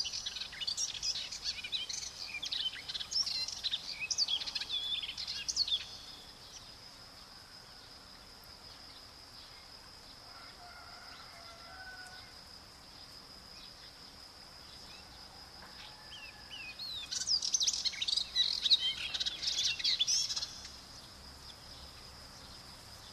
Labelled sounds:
Melodious Warbler (Hippolais polyglotta)
- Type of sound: song